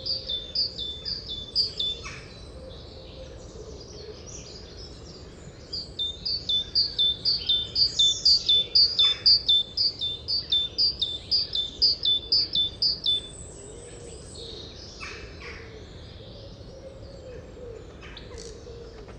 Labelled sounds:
Great Tit (Parus major)
- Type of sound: song